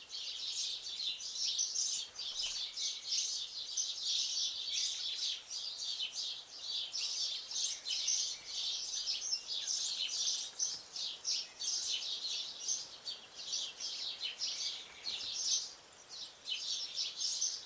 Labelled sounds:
House Sparrow (Passer domesticus)